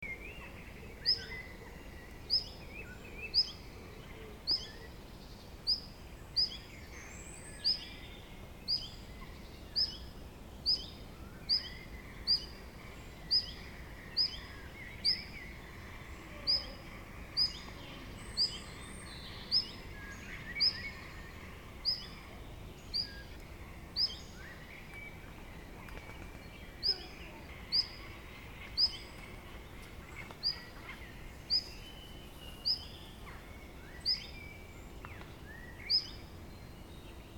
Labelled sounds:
Common Chiffchaff (Phylloscopus collybita)
- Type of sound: 'sweeoo' call, call
- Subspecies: collybita
- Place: Midsummer Hill, Herefordshire, England, United Kingdom
- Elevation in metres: 220
- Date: 2017-05-23 19:30
- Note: Still birds in the UK, giving the 'sweeoo' call in late May, this one is a presumed female carrying food to its nest